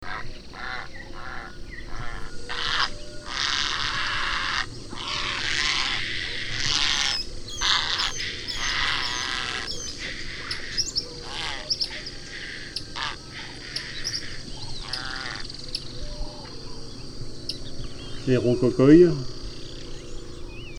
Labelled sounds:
Cocoi Heron (Ardea cocoi)
- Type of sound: call
- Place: Munoz, Apure, Venezuela
- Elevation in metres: 80
- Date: 2009-02-23 08:00